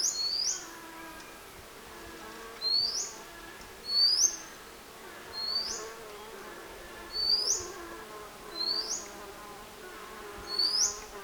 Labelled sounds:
Spot-throat (Modulatrix stictigula)
- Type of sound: call